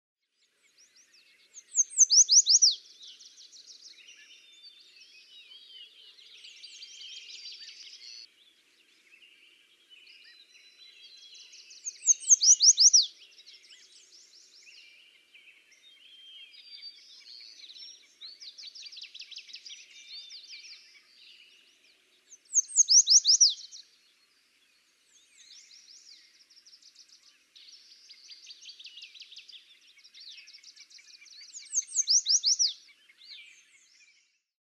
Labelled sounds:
American Yellow Warbler (Setophaga aestiva)
- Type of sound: song
- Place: Nome, Nome, Alaska, United States
- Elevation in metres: 10
- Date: 2016-06-01 05:30